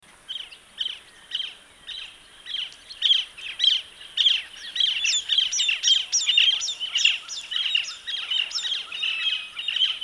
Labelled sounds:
Banded Quail (Philortyx fasciatus)
- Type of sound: call
- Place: Paso del Zarco Road, Colima, Mexico
- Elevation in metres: 480
- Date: 2015-05-30 19:10
- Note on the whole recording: various calls from some of the same covey as in XC255913